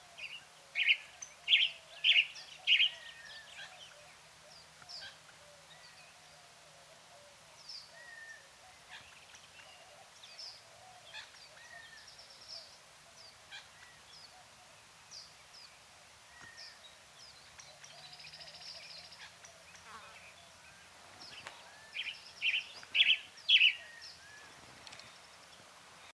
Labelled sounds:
Western Tanager (Piranga ludoviciana)
- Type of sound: song